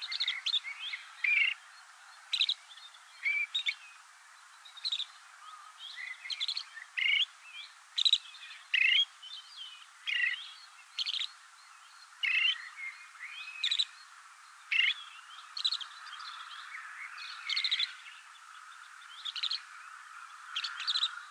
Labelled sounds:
Great Grey Shrike (Lanius excubitor)